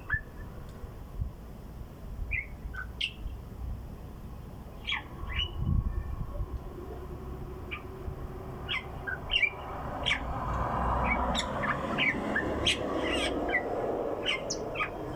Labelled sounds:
Greater Blue-eared Starling (Lamprotornis chalybaeus)
- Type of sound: song